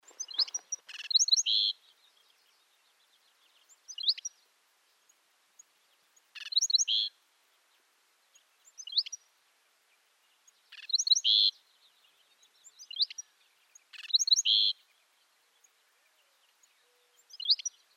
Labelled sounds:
Black-throated Sparrow (Amphispiza bilineata)
- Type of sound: song
- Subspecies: deserticola
- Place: San Simon Cienega, Cochise County, Arizona, United States
- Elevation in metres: 1100
- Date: 2015-05-23 07:51
- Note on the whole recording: singing from the top of a short mesquite